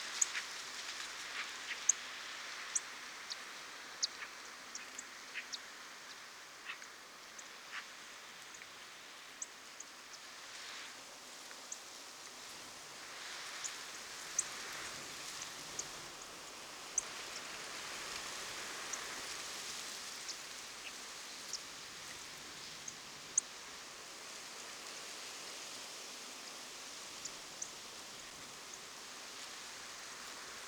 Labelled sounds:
Little Bunting (Emberiza pusilla)
- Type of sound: alarm call, call, two types of calls
- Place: Argalant, Töv, Mongolia
- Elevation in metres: 1200
- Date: 2022-09-10 08:00